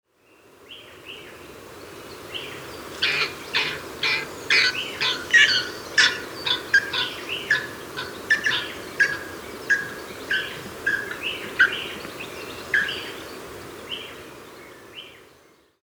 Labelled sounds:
Tasmanian Nativehen (Tribonyx mortierii)
- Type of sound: call
- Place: Don, Devonport City Council, Tasmania, Australia
- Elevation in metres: 0
- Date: 2019-10-18 08:30
- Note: Distant bird calling to another across the path